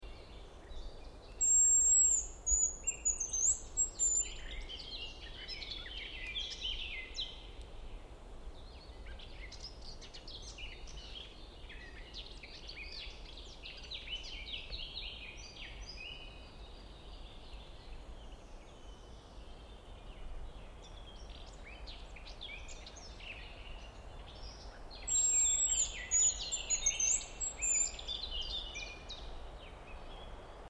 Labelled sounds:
Hazel Grouse (Tetrastes bonasia)
- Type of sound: song
- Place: Supraśl, białostocki, Podlaskie Voivodeship, Poland
- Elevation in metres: 150
- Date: 2013-05-05 14:00